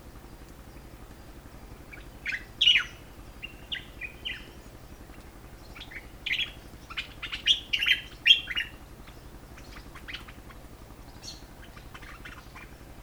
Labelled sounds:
Common Bulbul (Pycnonotus barbatus)